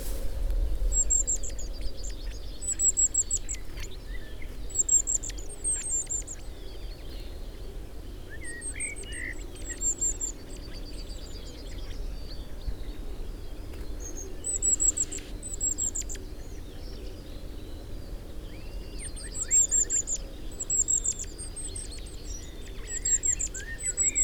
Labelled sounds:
Long-tailed Tit (Aegithalos caudatus)
- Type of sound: call
- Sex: female, male
- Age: juvenile
- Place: Ryedale District (near Helperthorpe), North Yorkshire, England, United Kingdom
- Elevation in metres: 80
- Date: 2012-05-20 07:03
- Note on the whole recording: Long-tailed tits ... not filtered ... parabolic ... recorded close to nest